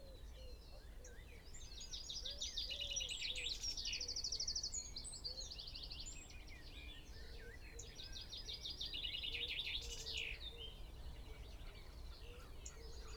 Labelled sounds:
Willow Warbler (Phylloscopus trochilus)
- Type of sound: song